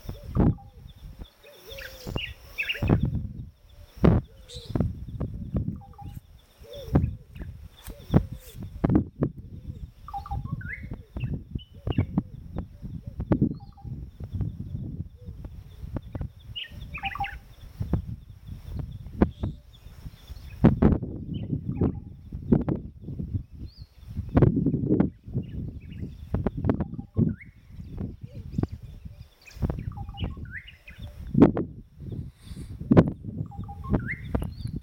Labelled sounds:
Slate-colored Boubou (Laniarius funebris)
- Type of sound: song
- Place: Samburu National Reserve, Kenya
- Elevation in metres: 900
- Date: 2023-04-07 09:30